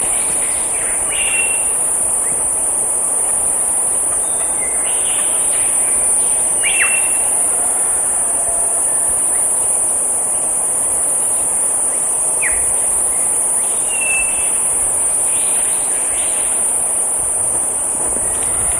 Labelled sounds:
Mangrove Robin (Peneothello pulverulenta)
- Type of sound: song
- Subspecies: pulverulenta
- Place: Ajkwa Eastuary, Freeport, Papua, Indonesia
- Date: 2002-04-20 10:04